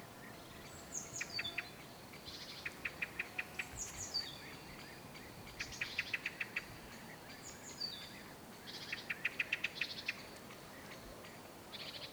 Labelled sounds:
Common Blackbird (Turdus merula)
- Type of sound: call
- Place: Bratislava, Bratislava IV, Bratislava Region, Slovakia
- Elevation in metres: 140
- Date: 2023-06-07 20:00